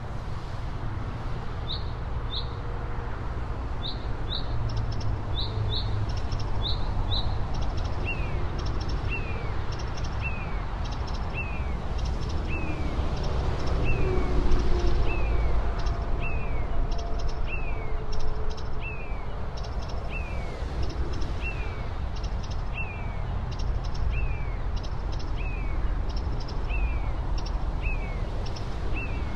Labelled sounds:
Blyth's Reed Warbler (Acrocephalus dumetorum)
- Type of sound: song